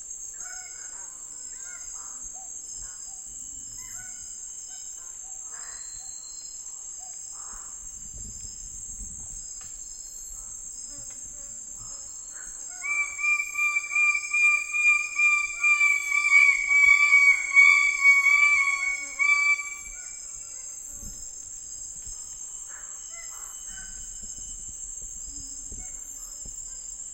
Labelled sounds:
Greater Bird-of-paradise (Paradisaea apoda)
- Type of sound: call